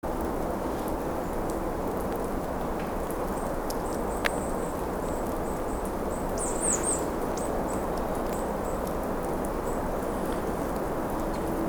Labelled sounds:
Marsh Tit (Poecile palustris)
- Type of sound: call
- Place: Cheboksary, gorod Cheboksary, Chuvashia, Russian Federation
- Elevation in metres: 150
- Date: 2014-01-10 13:30